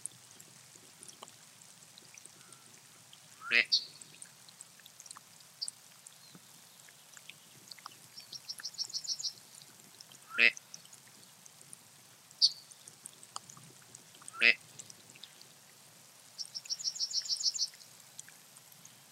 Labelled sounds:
Gadwall (Mareca strepera)
- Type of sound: call